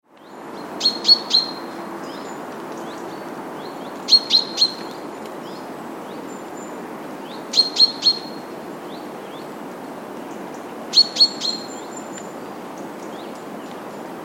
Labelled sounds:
Common Chaffinch (Fringilla coelebs)
- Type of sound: alarm call, call
- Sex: male
- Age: adult
- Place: Sisalde, Ames, A Coruña, Galicia, Spain
- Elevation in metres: 30
- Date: 2020-11-17 08:30
- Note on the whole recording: Trisyllabic "pink" call , social call